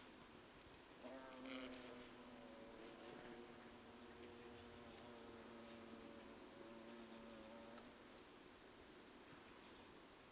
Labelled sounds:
Eurasian Pygmy Owl (Glaucidium passerinum)